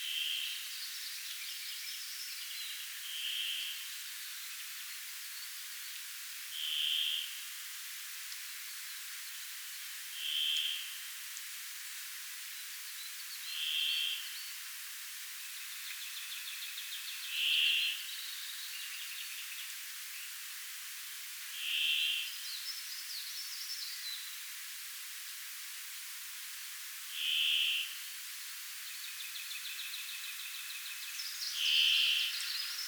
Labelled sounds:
Brambling (Fringilla montifringilla)
- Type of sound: call